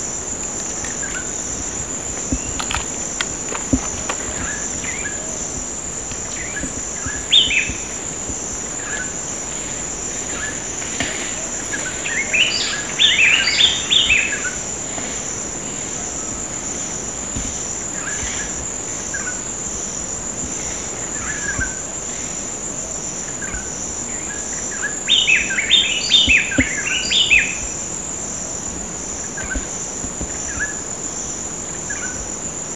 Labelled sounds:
Long-billed Wren (Cantorchilus longirostris)